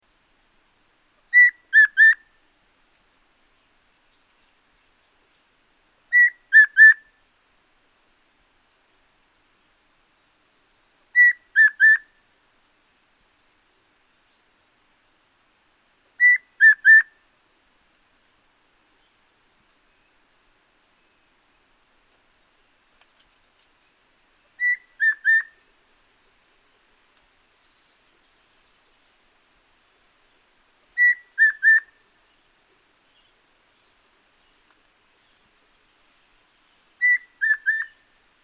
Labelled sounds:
Bay Antpitta (Grallaria capitalis)
- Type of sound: song
- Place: Apalla-Andamarca Road, Junin, Peru
- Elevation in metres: 2900
- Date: 2011-10-02 07:00
- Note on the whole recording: response to playback. Every individual I heard in the Satipo Road sang this song type, with fewer notes than elsewhere in their range